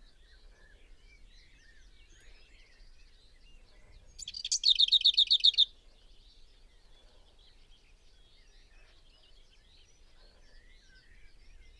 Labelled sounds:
Lesser Whitethroat (Curruca curruca)
- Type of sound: song